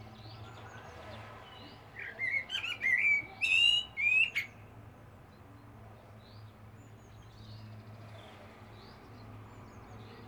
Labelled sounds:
Common Blackbird (Turdus merula)
- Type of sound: song